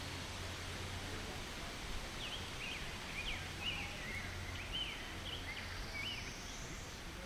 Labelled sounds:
Rose-breasted Grosbeak (Pheucticus ludovicianus)
- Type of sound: call
- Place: Grayling Township (near Grayling), Crawford County, Michigan, United States
- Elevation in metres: 380
- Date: 2019-06-23 15:00
- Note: Recorded filtered (DC content) and amplified Singing in old growth forest, Hartwick Pines State Park, MI Northern Parula song faint in background